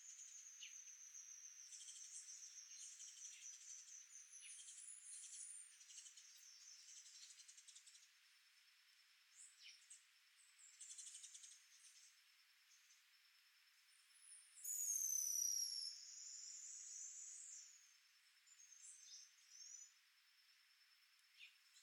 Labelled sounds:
White-whiskered Puffbird (Malacoptila panamensis)
- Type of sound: song